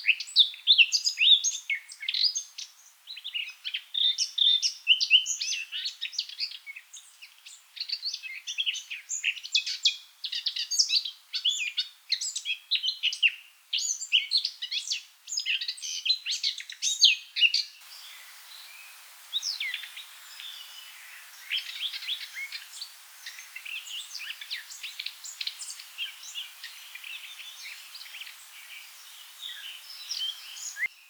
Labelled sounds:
Eurasian Blackcap (Sylvia atricapilla)